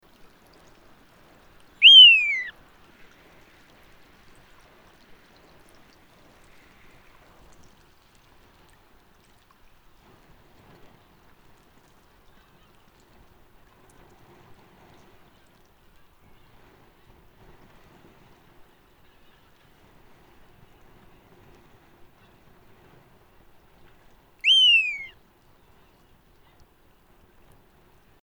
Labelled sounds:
Magellanic Plover (Pluvianellus socialis)
- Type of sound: call
- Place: Laguna Verde, Porvenir, XII Region, Chile
- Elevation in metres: 30
- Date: 2011-10-26 07:30
- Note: natural vocalization; calls from a single bird along the shore of a large lake